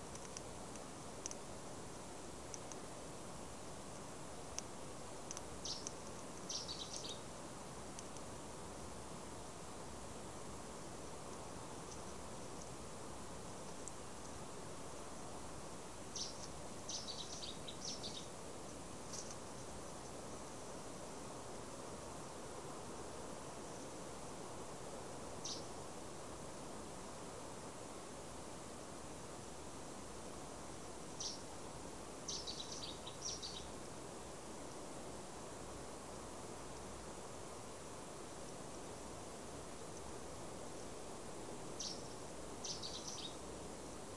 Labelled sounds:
Cetti's Warbler (Cettia cetti)
- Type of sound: song